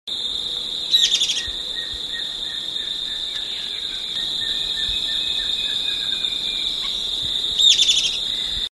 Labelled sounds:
Euler's Flycatcher (Lathrotriccus euleri)
- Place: PROCOSARA, PN San Rafael, Paraguay
- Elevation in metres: 200
- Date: 2006-11-30 06:26
- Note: cut of 5 seconds in middle at 4s